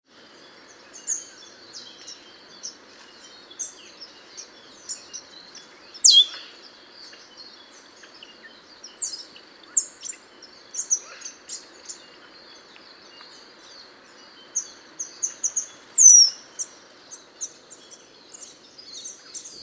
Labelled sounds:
Striated Starling (Aplonis striata)
- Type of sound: call
- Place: Les Grandes Fongeres, Farino, New Caledonia, France
- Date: 2009-07-04